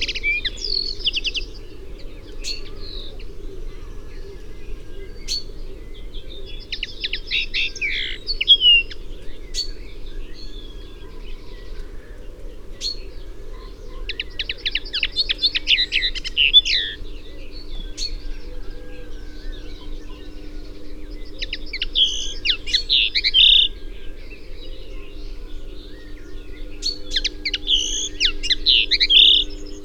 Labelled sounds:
Common Linnet (Linaria cannabina)
- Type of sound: song